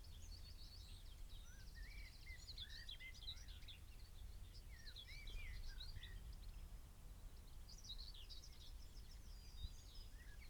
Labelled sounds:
Common Whitethroat (Curruca communis)
- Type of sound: song